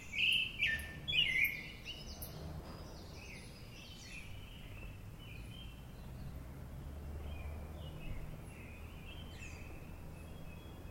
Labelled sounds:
Black-billed Thrush (Turdus ignobilis)
- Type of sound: dawn song